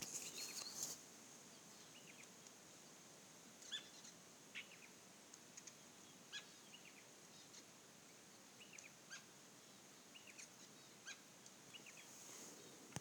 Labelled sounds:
Spotless Crake (Zapornia tabuensis)
- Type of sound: alarm call
- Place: Yandicoogina, Western Australia, Australia
- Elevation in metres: 500
- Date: 2014-09-14 09:30
- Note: No modification. Recorded on an iPhone 5s across from a reedbed where the bird was observed at the base of reeds, flicking its tail as it gave this call either as a warning or contact call (in response to call playback). There are four Spotless Crake alarm/contact calls starting at 0:03. Unfortunately the recording is faint and there are several other bird spp. calling. Weebill at 0:00, Australian Reed Warbler (single 'krok') shortly after the first crake call and Striated Pardalote, Zebra Finch and Painted Finch throughout the recording